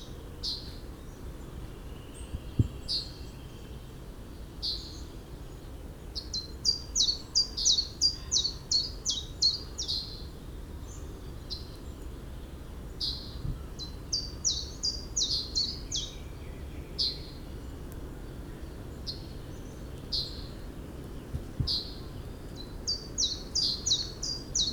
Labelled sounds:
Common Chiffchaff (Phylloscopus collybita)
- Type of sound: song